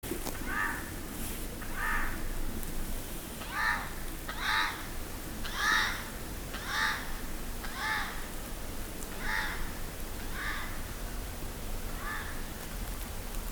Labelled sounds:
Eurasian Jay (Garrulus glandarius)
- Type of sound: call
- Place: Urzhumka, Zvenigovsky District, Mari El Republic, Russian Federation
- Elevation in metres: 60
- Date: 2014-03-30 09:00